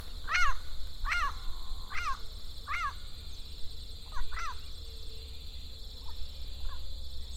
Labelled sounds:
Turquoise-fronted Amazon (Amazona aestiva)
- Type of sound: flight call
- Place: Botucatu, São Paulo, Brazil
- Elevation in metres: 850
- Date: 2018-08-20 08:30